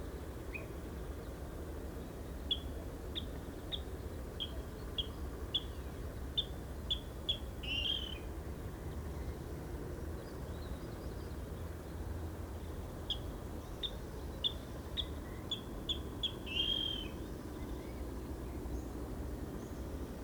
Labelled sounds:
Water Rail (Rallus aquaticus)